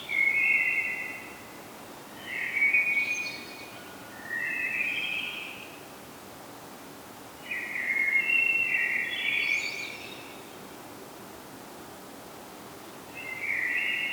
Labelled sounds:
Common Blackbird (Turdus merula)
- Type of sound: song